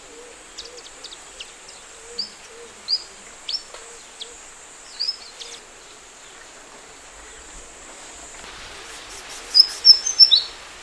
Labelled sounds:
Arafura Fantail (Rhipidura dryas)
- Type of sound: call, song
- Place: Tanahjampea island, Indonesia
- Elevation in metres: 90
- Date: 2014-10-06 09:00